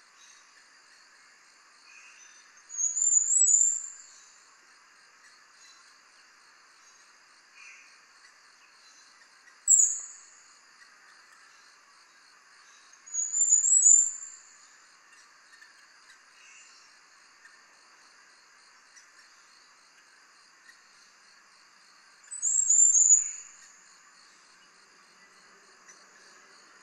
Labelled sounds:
Yellow-breasted Warbler (Phylloscopus montis)